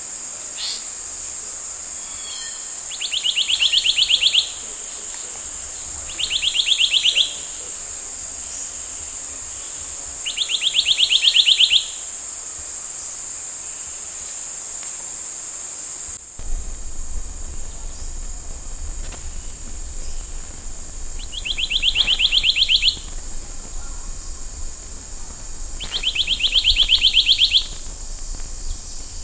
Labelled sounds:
Moluccan Flycatcher (Myiagra galeata)
- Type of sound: call, song
- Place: Weda, Central Halmahera, North Maluku, Indonesia
- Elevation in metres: 200
- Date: 2013-09-14 11:30